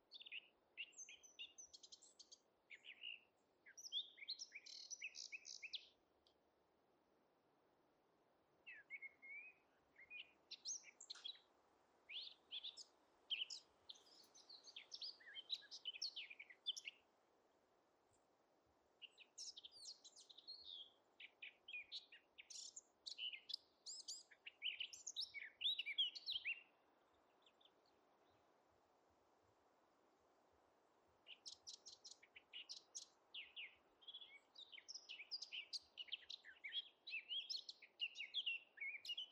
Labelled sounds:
Eurasian Blackcap (Sylvia atricapilla)
- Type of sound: song